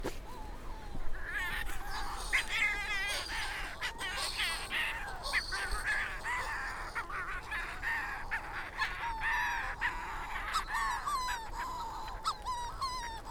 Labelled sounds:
Manx Shearwater (Puffinus puffinus)
- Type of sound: call
- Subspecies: puffinus
- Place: Marloes and St. Brides, Pembrokeshire, Wales, United Kingdom
- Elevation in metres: 30
- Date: 2016-05-20 23:11
- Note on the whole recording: Manx shearwater calls ... not filtered ... parabolic ... background noise ... wind and rain